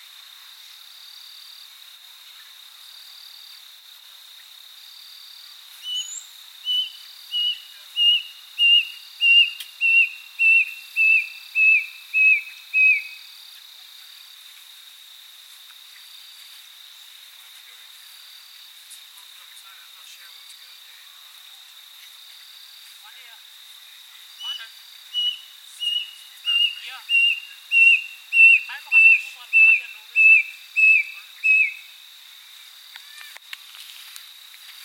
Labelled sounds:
Brush Cuckoo (Cacomantis variolosus)
- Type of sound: song
- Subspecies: oreophilus
- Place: Enga Province; Kumul Lodge, Papua New Guinea
- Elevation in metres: 2800
- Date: 2019-09-10 08:00
- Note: Call from single individual